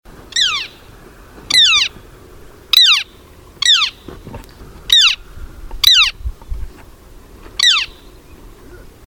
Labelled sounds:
River Tern (Sterna aurantia)
- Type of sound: alarm call, flight call
- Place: Jamnagar, Gujarat, India
- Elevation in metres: 0
- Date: 2013-02-14 10:00